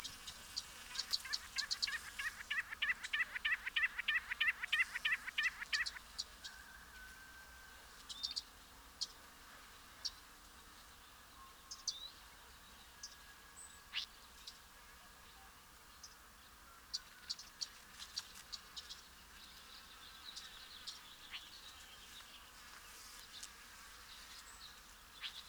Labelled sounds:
Boucard's Wren (Campylorhynchus jocosus)
- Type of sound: call, song
- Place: Santa María Atzompa, Santa María Atzompa, Oaxaca, Mexico
- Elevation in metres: 1700
- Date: 2020-12-24 08:00